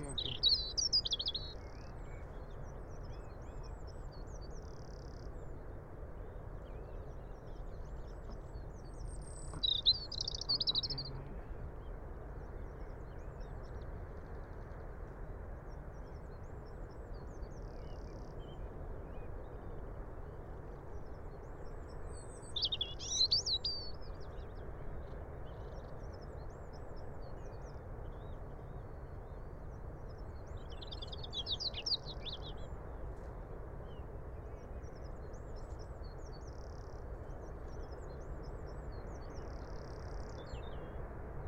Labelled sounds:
European Robin (Erithacus rubecula)